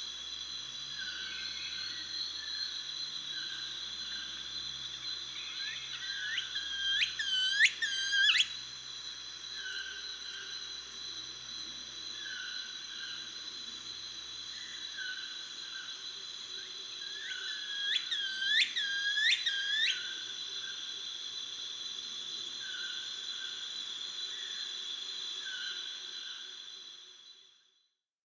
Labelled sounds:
Northern Barred Woodcreeper (Dendrocolaptes sanctithomae)
- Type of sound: song